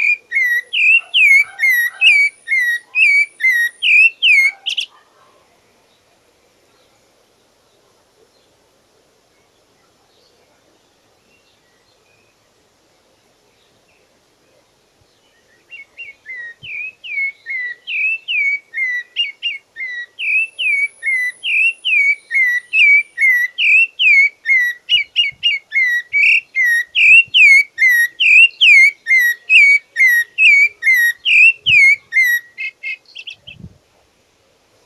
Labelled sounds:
Rufous-bellied Thrush (Turdus rufiventris)
- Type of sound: song